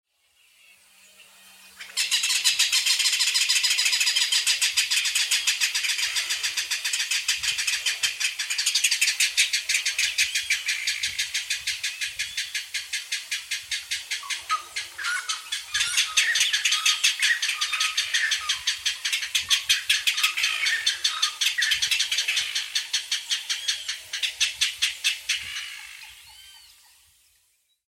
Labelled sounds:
Mangrove Rail (Rallus longirostris)
- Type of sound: duet, song
- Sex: female, male
- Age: adult
- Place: Rio de Janeiro, Rio de Janeiro, Rio de Janeiro, Brazil
- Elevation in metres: 0
- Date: 2020-09-18 07:30